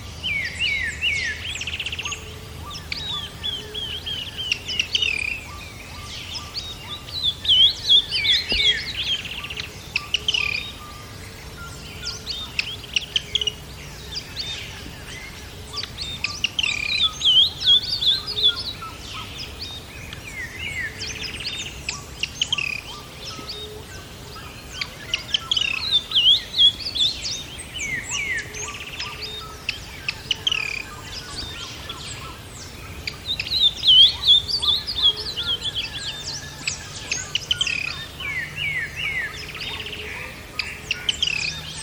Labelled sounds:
Pearly-vented Tody-Tyrant (Hemitriccus margaritaceiventer)
- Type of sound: song